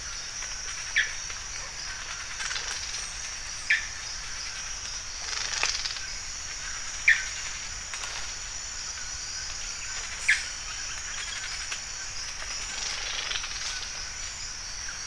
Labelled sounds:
Black-chested Tyrant (Taeniotriccus andrei)
- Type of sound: call